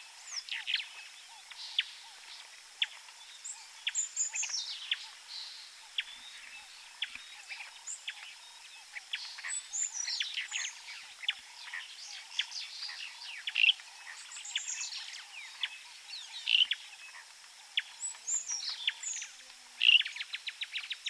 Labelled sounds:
Brown-tailed Apalis (Apalis flavocincta)
- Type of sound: song